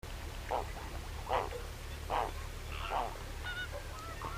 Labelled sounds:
Grey Heron (Ardea cinerea)
- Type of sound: flight call
- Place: salinas de bonanza, sanlúcar de barrameda, cádiz, andalucía, Spain
- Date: 2016-06-18